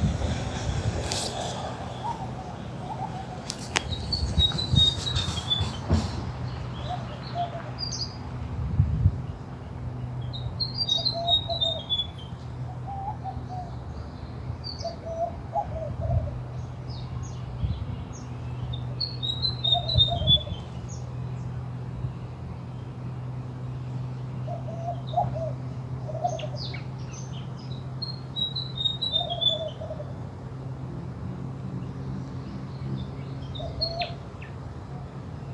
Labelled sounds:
Northern Fantail (Rhipidura rufiventris)
- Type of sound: song